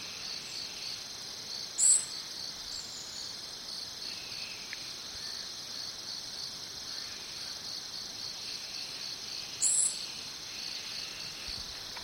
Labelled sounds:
Siberian Thrush (Geokichla sibirica)
- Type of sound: call
- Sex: male
- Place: Yesan-gun, Chungcheongnam-do, South Korea
- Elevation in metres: 180
- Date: 2014-09-08 08:00